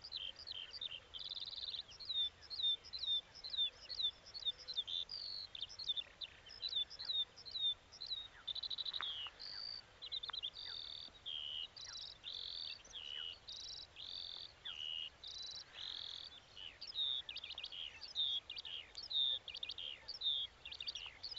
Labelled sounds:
Eurasian Skylark (Alauda arvensis)
- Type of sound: song